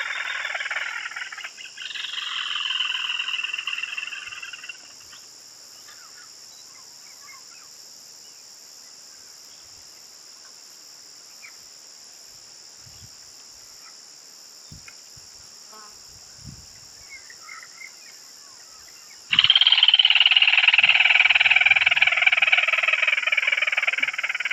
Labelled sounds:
Grey-breasted Crake (Laterallus exilis)
- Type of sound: song